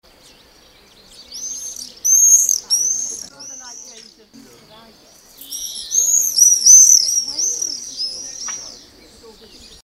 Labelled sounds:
Common Swift (Apus apus)
- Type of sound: call
- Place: Chateau de Camon, Camon, France
- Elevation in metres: 300
- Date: 2011-05-10
- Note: Several of these loud screamers would whistle past as it got closer to roosting time